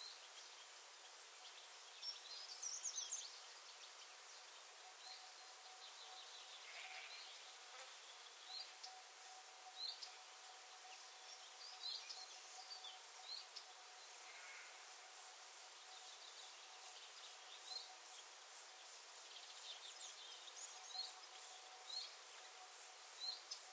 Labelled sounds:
Common Redstart (Phoenicurus phoenicurus)